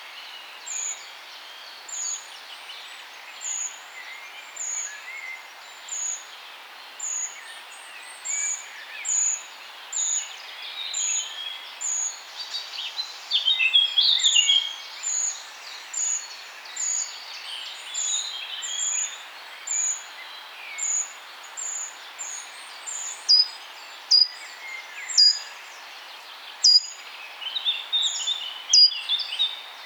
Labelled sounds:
Short-toed Treecreeper (Certhia brachydactyla)
- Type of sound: begging call, call
- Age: adult, juvenile
- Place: Gemeinde Schlins (near Schlins), Feldkirch, Vorarlberg, Austria
- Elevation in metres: 550
- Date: 2021-05-30 07:45
- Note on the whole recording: begging calls of a fledgling and calls of an adult, garden - forest edge